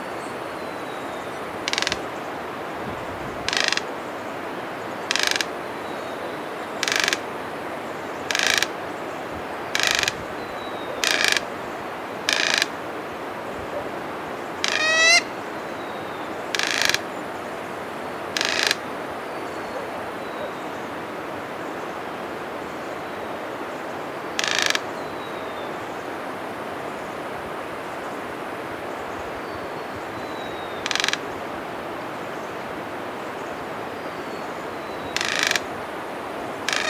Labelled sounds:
Black-billed Mountain Toucan (Andigena nigrirostris)
- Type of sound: song
- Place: La Calera, Cundinamarca, Colombia
- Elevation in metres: 2600
- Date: 2021-12-01 07:00